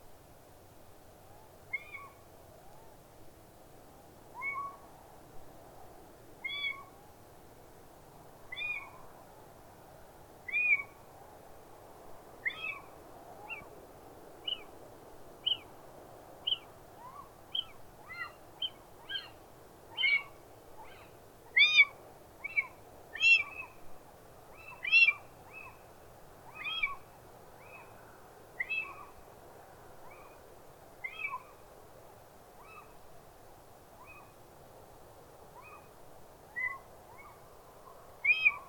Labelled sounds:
Little Owl (Athene noctua)
- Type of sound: duet
- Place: Nienburg/Weser (near Stolzenau), Detmold, Lower Saxony, Germany
- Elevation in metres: 30
- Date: 2024-01-25 17:18